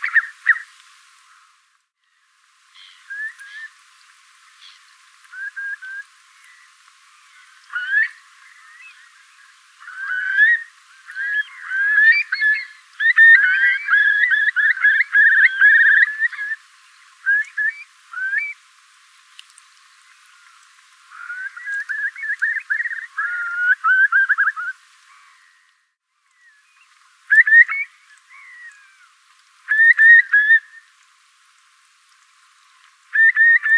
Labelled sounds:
Eurasian Curlew (Numenius arquata)